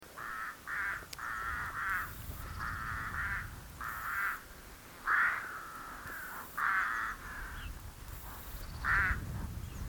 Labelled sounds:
Rook (Corvus frugilegus)
- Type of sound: call
- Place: Onnen, Groningen, Netherlands
- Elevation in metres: 0
- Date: 2010-03-07